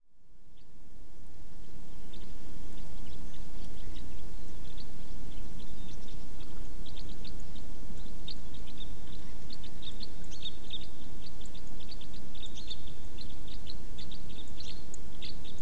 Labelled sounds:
Red Crossbill (Loxia curvirostra)
- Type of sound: call, flight call
- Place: Hällögern; Västerbotten, Sweden
- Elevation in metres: 0
- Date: 2023-09-03 07:30